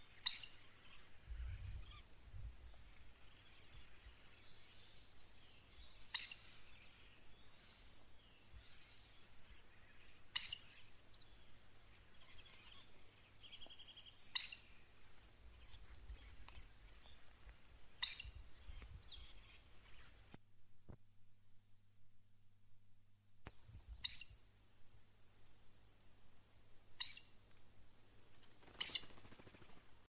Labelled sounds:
Pale-mandibled Aracari (Pteroglossus erythropygius)
- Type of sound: call